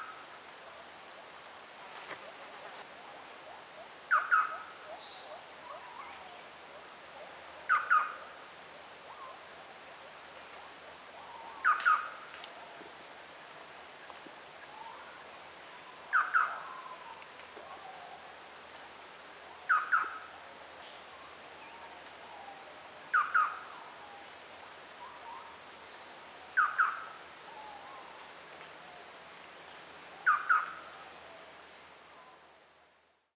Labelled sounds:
Orange-breasted Trogon (Harpactes oreskios)
- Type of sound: call